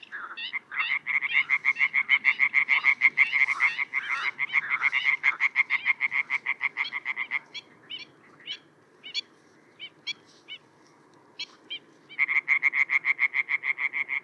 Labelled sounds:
Common Tree Frog (Hyla arborea)
- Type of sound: advertisement call